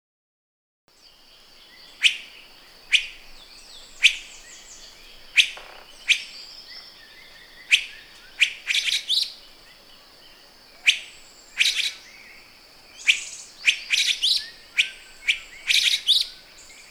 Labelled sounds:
Philippine Fairy-bluebird (Irena cyanogastra)
- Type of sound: song
- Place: Hamut, Baliuag, Sierra Madre Mountains, Luzon, Philippines
- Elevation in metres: 1200